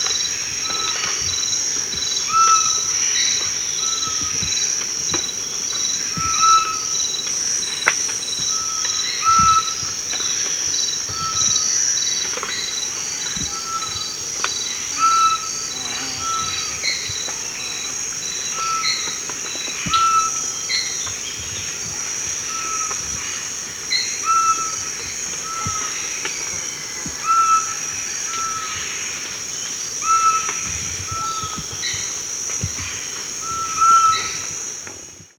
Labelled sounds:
Large-headed Flatbill (Ramphotrigon megacephalum)